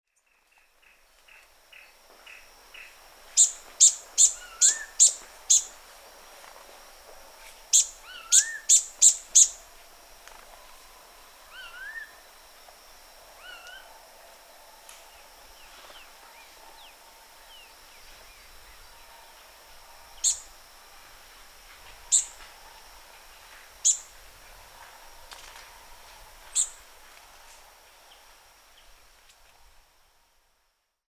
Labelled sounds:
Golden-crowned Warbler (Basileuterus culicivorus)
- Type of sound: chamado
- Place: Parque Estadual de Intervales, Brazil
- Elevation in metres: 950
- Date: 2019-05-29 17:15